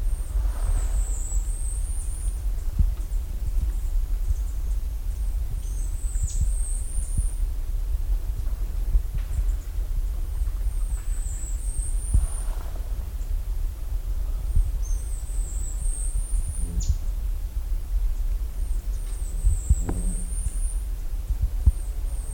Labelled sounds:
Tanager Finch (Oreothraupis arremonops)
- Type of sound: song